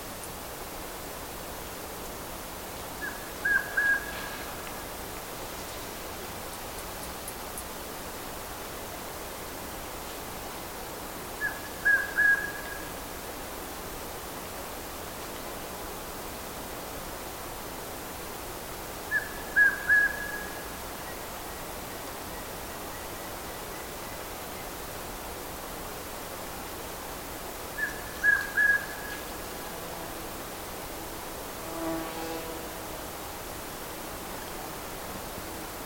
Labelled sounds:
Tawny Antpitta (Grallaria quitensis)
- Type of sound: flight call, song
- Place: Finca La Judea, Vereda Pedregales Alto, Génova, Quindio, Colombia
- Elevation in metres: 3400
- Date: 2009-04-12 10:15
- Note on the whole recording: OHM061B. 2106. Un individuo en interior de bosque altoandino. Vocalizacion natural. 25m del mic